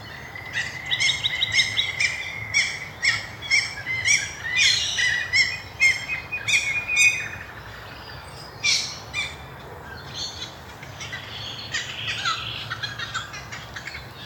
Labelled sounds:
Noisy Friarbird (Philemon corniculatus)
- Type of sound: song
- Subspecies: corniculatus
- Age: adult
- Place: Aspley, Brisbane City, Queensland, Australia
- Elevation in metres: 30
- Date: 2020-06-07 07:41